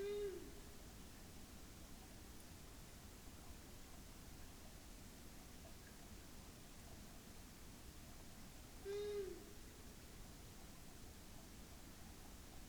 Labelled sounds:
Long-eared Owl (Asio otus)